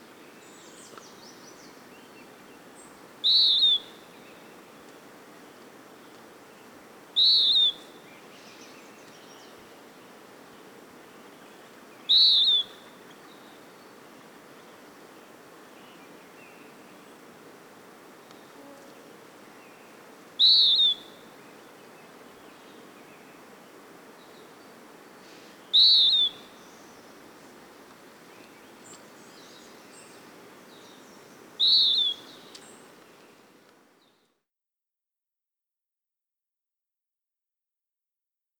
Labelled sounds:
Western Wood Pewee (Contopus sordidulus)
- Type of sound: song